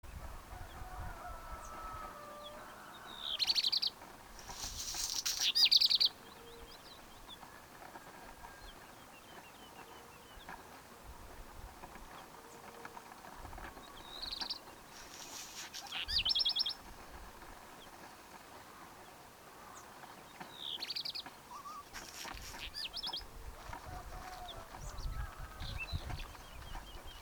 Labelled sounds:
Black Redstart (Phoenicurus ochruros)
- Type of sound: song
- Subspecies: ochruros
- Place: Büzeyir, Lerik, Ardabil Province, Azerbaijan
- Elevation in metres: 1500
- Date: 2019-04-12 05:30